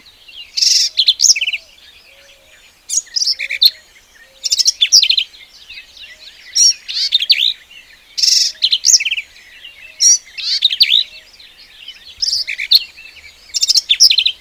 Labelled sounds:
Black-capped Vireo (Vireo atricapilla)
- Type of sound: song